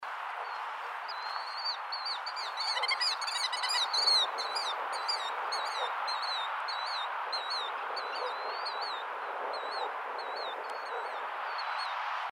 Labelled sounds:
Killdeer (Charadrius vociferus)
- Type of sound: call
- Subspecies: peruvianus
- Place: Ventanilla Beach, Lima dept., Peru
- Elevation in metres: 2
- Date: 2009-08-05 16:50
- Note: Alarm notes from three birds (same as in XC95720), as I chased them up at the parking lot pools just behind sand dunes from beach